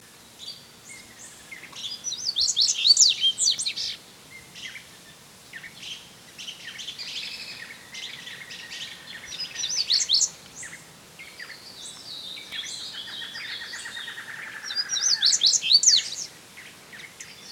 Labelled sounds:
Yellow-bellied Seedeater (Sporophila nigricollis)
- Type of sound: song
- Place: Quibor - Sanare road, Lara, Venezuela
- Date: 2000-08-06 07:00
- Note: ID certainty 100%. (Archiv. tape 115 side B track 25 seq. A)